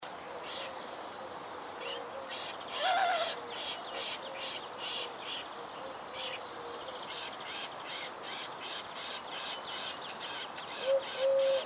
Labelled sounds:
European Serin (Serinus serinus)
- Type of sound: call
- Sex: female, male
- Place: parque del alamillo, sevilla, andalucía, Spain
- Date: 2015-04-15
- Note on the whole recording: Nesting pair. Urban park with natural vegetation and two lagoons. Una pareja anidando, la llamada continua es la de la hembra. Un gran parque periurbano con dos lagunas y vegetación autóptona